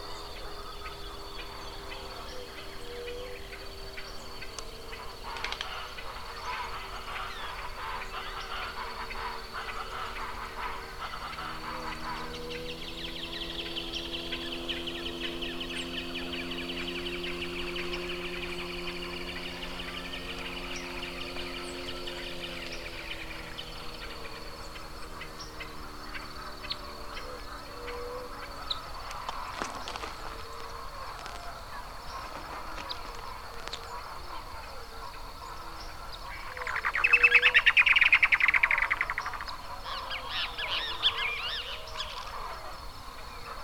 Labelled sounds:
Chotoy Spinetail (Schoeniophylax phryganophilus)
- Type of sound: song